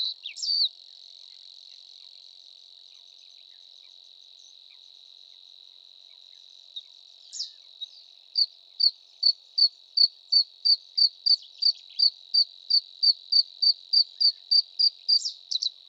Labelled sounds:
Bluethroat (Luscinia svecica)
- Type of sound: song